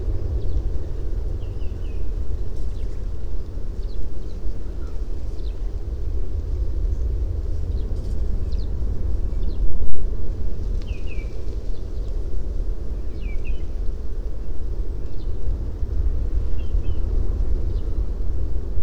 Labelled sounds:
Common Greenshank (Tringa nebularia)
- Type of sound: flight call
- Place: Tacumshin Lake (East End), County Wexford, Ireland
- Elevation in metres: 0
- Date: 2023-01-02 12:30